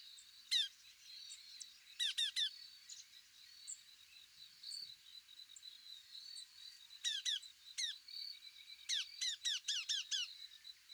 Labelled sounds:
Rufous-crowned Sparrow (Aimophila ruficeps)
- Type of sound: alarm call
- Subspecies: australis
- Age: adult
- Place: San Pablo Etla, San Pablo Etla, Oaxaca, Mexico
- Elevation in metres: 1700
- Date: 2021-07-02 08:00
- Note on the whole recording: wildtronics mono amplified TAscam Dr05 my dog sitting close to the tree where the birds alarm.. May be a nest or youngs close by